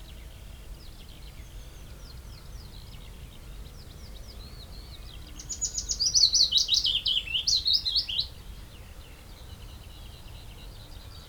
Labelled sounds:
Willow Warbler (Phylloscopus trochilus)
- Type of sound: song